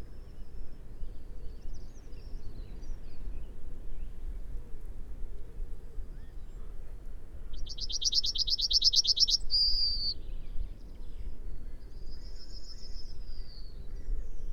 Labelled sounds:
Yellowhammer (Emberiza citrinella)
- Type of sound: song